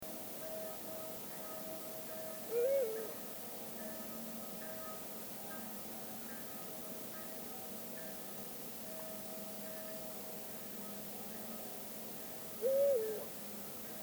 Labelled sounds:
Eurasian Eagle-Owl (Bubo bubo)
- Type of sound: song
- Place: Otok Ciovo, Općina Trogir, Split-Dalmatia County, Croatia
- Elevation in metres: 200
- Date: 2022-08-22 23:00